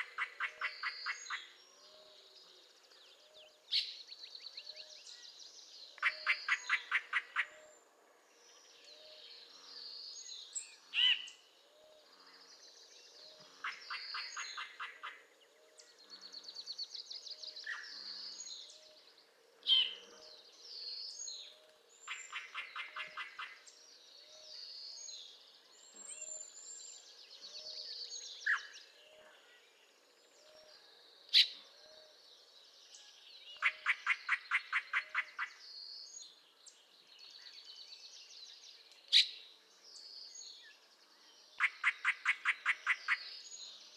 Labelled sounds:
Yellow-breasted Chat (Icteria virens)
- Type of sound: song